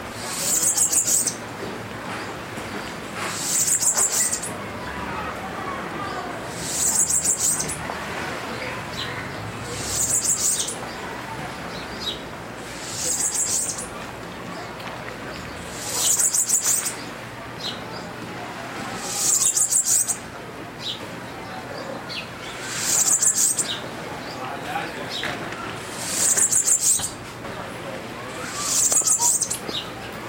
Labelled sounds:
Bananaquit (Coereba flaveola)
- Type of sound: song
- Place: Los Roques, Venezuela
- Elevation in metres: 0
- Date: 2011-02-10 10:30